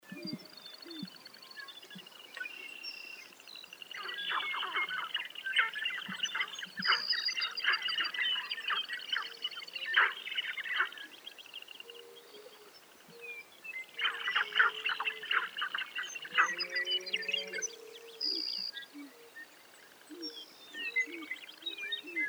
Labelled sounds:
Sharp-tailed Grouse (Tympanuchus phasianellus)
- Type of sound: lek display
- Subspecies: jamesi
- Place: Old Post No. 43 (near Fir Mountain), Division No. 3, Saskatchewan, Canada
- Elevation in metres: 850
- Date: 2014-06-08 06:14
- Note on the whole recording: fourth recording of this lek, involving about 33 birds, on a level area on a small ridge in prairie hills a couple of short sections deleted (intervals shortened)